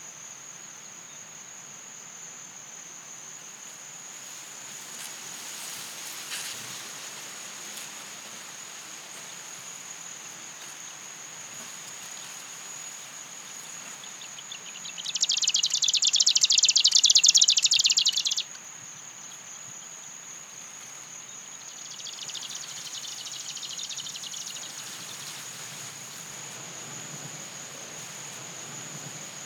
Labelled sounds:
Marsh Grassbird (Helopsaltes pryeri)